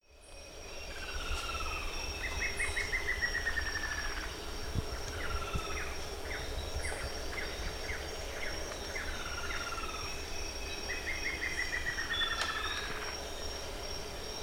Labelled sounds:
Plain Antvireo (Dysithamnus mentalis)
- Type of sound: song
- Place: Reserva Biologica do Gurupi, Brazil
- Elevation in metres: 190
- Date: 2017-12-09 08:30